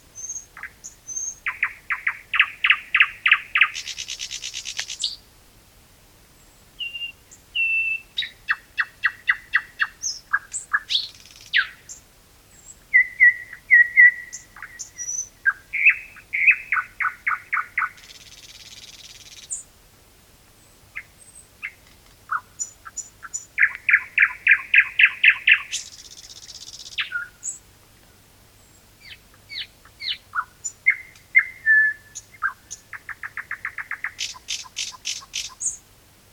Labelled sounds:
Thrush Nightingale (Luscinia luscinia)
- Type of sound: song